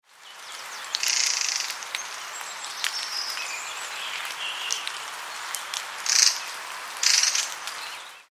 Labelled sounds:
Mistle Thrush (Turdus viscivorus)
- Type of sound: alarm call, call
- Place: Sisalde, Ames, A Coruña, Galicia, Spain
- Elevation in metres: 30
- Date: 2021-12-23 09:30
- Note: It´s raining. HPF 1100 Hz